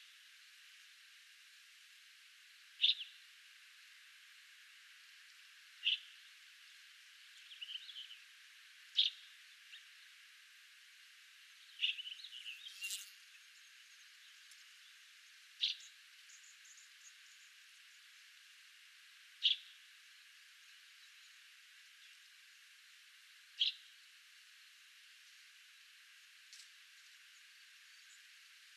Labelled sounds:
American Grey Flycatcher (Empidonax wrightii)
- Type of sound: call
- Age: adult
- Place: Kingston Canyon, Toiyabe Range, Nevada, United States
- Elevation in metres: 2100
- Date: 2018-06-05 18:28
- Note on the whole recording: not seen; inside pinyons; giving one phrase of song repeatedly, more like a call